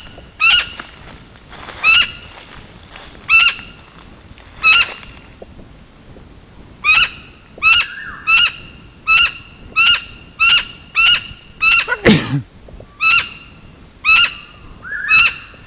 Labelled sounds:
Blue-naped Parrot (Tanygnathus lucionensis)
- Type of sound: call